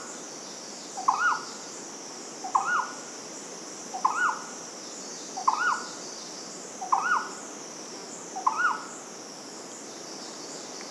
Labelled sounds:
Necklaced Barbet (Psilopogon auricularis)
- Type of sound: song